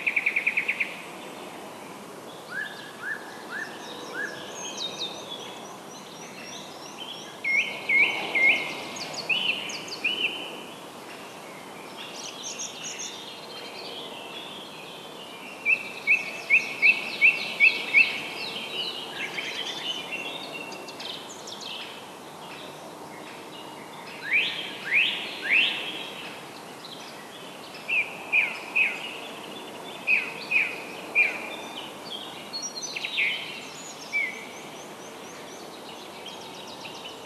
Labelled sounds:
Song Thrush (Turdus philomelos)
- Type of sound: song